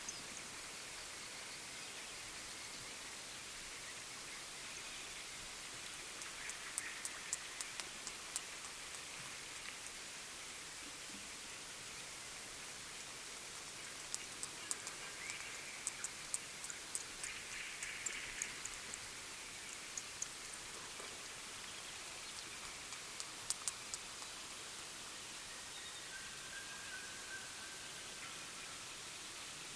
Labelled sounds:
Common Noctule (Nyctalus noctula)